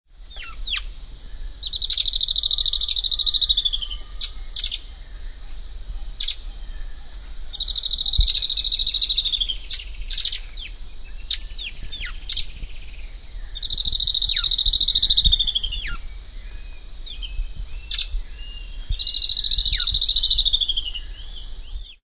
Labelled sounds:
Spot-winged Antbird (Myrmelastes leucostigma)
- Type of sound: call, song
- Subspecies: subplumbeus
- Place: Otorongo Lodge, Loreto, Peru
- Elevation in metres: 100
- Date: 2010-05-28 7:20
- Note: Several individuals present; possibly a territorial dispute